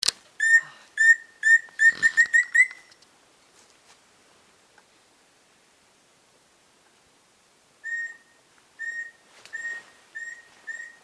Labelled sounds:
Chestnut-naped Antpitta (Grallaria nuchalis)
- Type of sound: song
- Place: Ventanas, Jardín, Antioquia, Colombia
- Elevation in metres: 2800
- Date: 2015-12-22 07:00